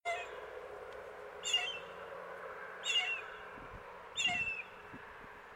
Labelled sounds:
Tasmanian Nativehen (Tribonyx mortierii)
- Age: juvenile
- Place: Deloraine, Meander Valley Council, Tasmania, Australia
- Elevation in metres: 260
- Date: 2007-02-25 14:00
- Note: Becomes more desperate, begins this call. Same juvenile as others